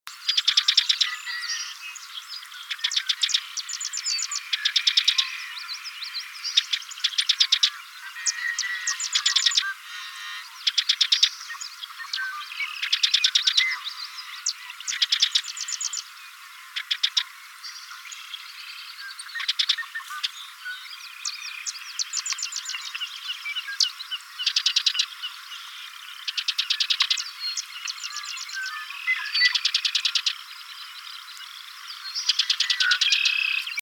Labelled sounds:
Sedge Wren (Cistothorus stellaris)
- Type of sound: call
- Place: Horsehead Lake, Kidder Co., North Dakota, United States
- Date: 2007-06-14 19:00